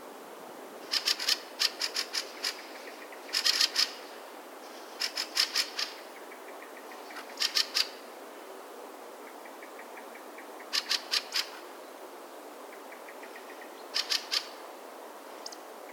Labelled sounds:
Fieldfare (Turdus pilaris)
- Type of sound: call